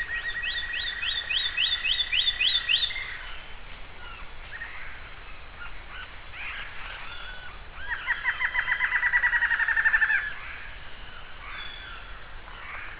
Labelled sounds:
Lined Antshrike (Thamnophilus tenuepunctatus)
- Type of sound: song